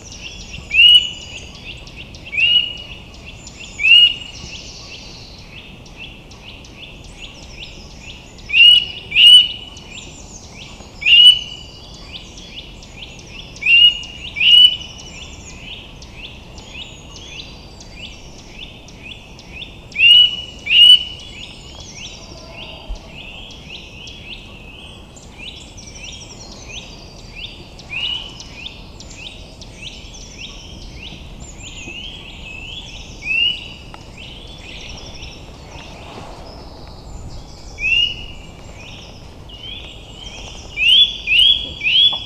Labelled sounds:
Eurasian Nuthatch (Sitta europaea)
- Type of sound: song